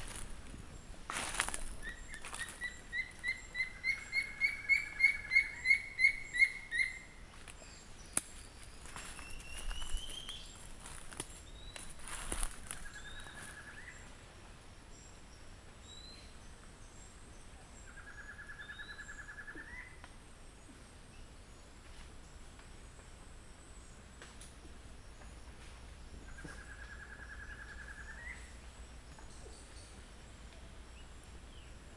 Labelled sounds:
Cocoa Woodcreeper (Xiphorhynchus susurrans)
- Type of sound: song